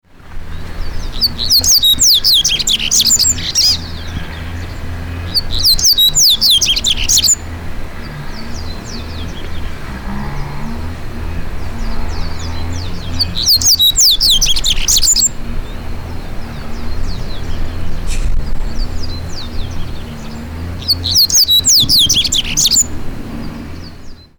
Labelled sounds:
Double-collared Seedeater (Sporophila caerulescens)
- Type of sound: song
- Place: Santo Antonio do Pinhal, Brazil
- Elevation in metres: 1270
- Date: 2004-01-06